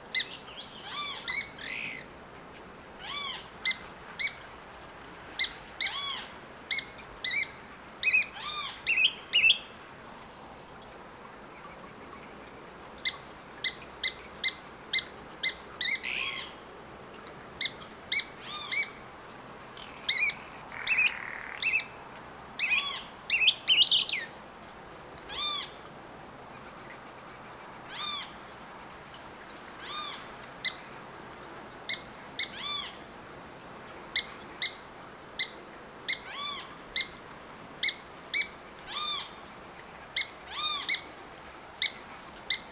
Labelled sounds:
Couch's Kingbird (Tyrannus couchii)
- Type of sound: call